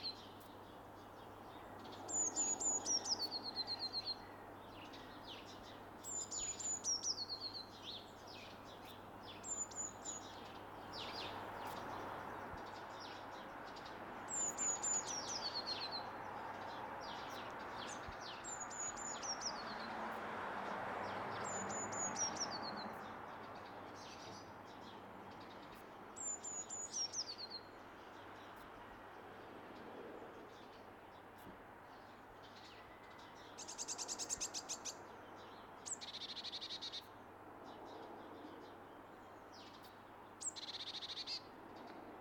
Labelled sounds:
Eurasian Blue Tit (Cyanistes caeruleus)